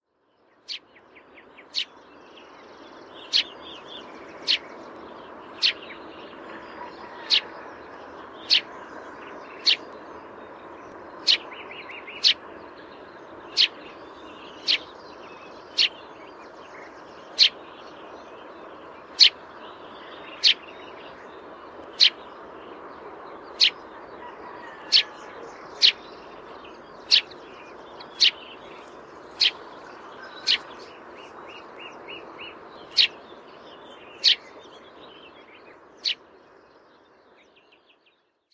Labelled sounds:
Eurasian Tree Sparrow (Passer montanus)
- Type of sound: call
- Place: Moirans, France
- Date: 2000-04-21